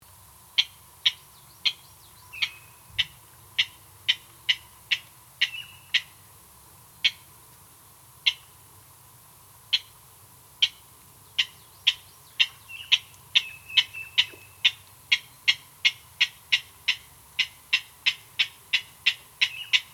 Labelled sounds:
Ridgway's Rail (Rallus obsoletus)
- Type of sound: song
- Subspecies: yumanensis
- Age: adult
- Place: Laguna Division Conservation Area, Yuma County, Arizona, United States
- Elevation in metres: 50
- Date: 2021-04-12 10:00
- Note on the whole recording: About 10m away in dense cattail marsh